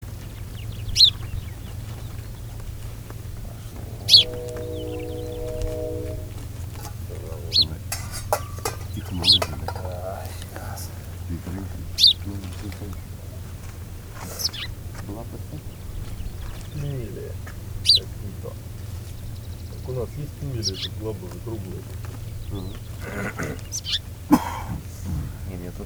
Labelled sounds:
House Sparrow (Passer domesticus)
- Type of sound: call
- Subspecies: bactrianus
- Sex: female
- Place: Aral District, Kyzylorda Province, Kazakhstan
- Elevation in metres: 100
- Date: 2014-04-29 07:30